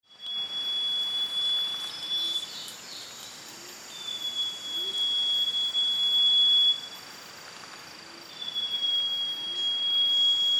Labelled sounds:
Papuan Scrub Robin (Drymodes beccarii)
- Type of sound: song
- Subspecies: nigriceps
- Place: Usage headwaters, West Sepik Province, Papua New Guinea
- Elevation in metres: 950
- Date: 2009-12-09 10:00